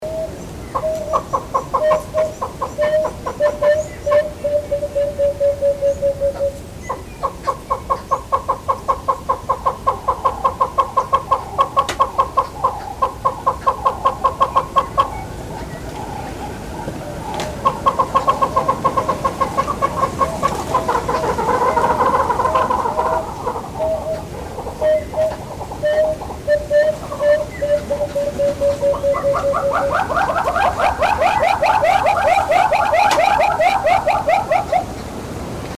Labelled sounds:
Southern Yellow-billed Hornbill (Tockus leucomelas)
- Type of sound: song
- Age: adult
- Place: Hoedspruit, South Africa
- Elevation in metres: 550
- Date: 2020-04-13 08:00
- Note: 2 hornbills calling together before flying to a nearby tree and calling while in bowing display